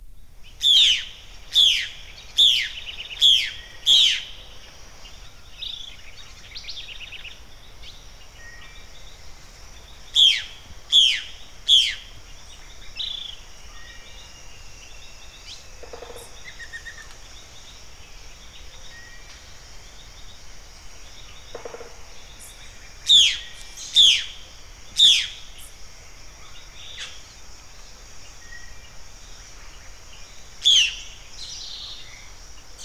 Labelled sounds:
Violaceous Jay (Cyanocorax violaceus)
- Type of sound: call
- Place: Manu Amazonia Lodge, Cuzco, Peru
- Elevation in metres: 200
- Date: 1995-07-01 06:00
- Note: ID certainty 100%. (Archiv. tape 29 side A track 8 seq. A)